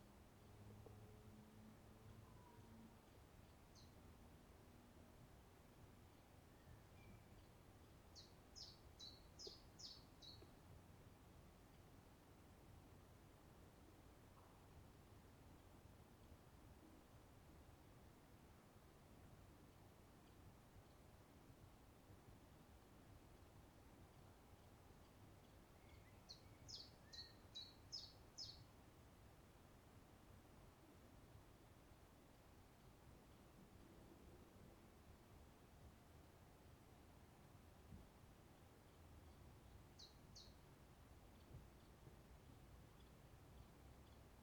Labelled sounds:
Common Chiffchaff (Phylloscopus collybita)